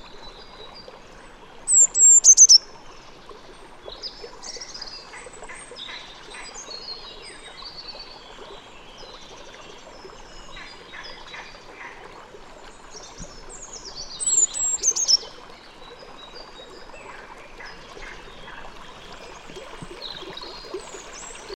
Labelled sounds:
Eurasian Blue Tit (Cyanistes caeruleus)
- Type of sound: song